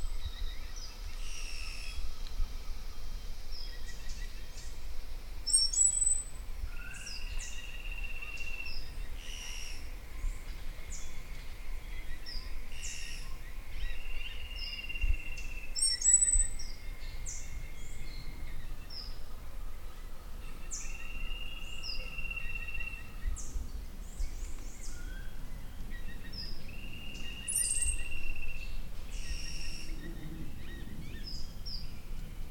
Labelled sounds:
White-bellied Dacnis (Dacnis albiventris)
- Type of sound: song